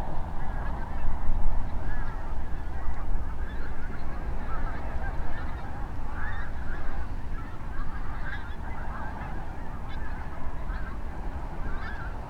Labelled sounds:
Pink-footed Goose (Anser brachyrhynchus)